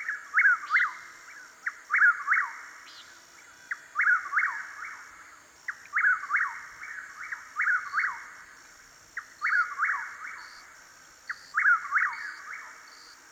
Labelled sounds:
Chuck-will's-widow (Antrostomus carolinensis)
- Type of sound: song